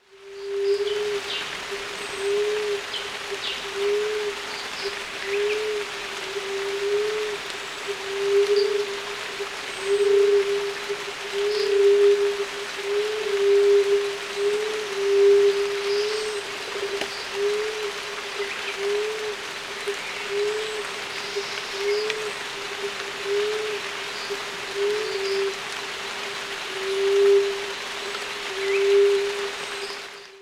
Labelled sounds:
Common Emerald Dove (Chalcophaps indica)
- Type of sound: call
- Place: KM 16-18, Kaengkrachan NP, Thailand
- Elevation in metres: 380
- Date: 2014-07-25 06:00